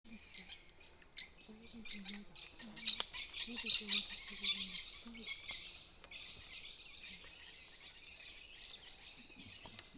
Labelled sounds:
Black-winged Parrot (Hapalopsittaca melanotis)
- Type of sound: call, flight call
- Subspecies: melanotis
- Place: Miguelito Pipeline Rd., Cochabamba dept., Bolivia
- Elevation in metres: 1700
- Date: 2016-09-12 08:30
- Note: Small group of birds (some the same as in XC349146 and XC354158), taking flight